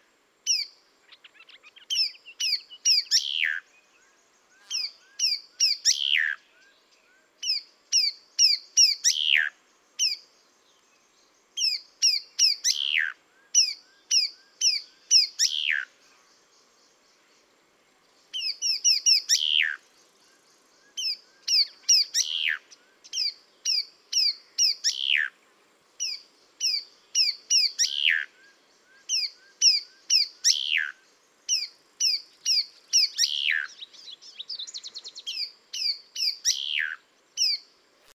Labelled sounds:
Rattling Cisticola (Cisticola chiniana)
- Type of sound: song